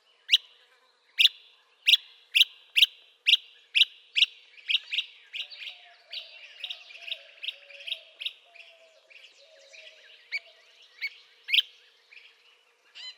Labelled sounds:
Nutting's Flycatcher (Myiarchus nuttingi)
- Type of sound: call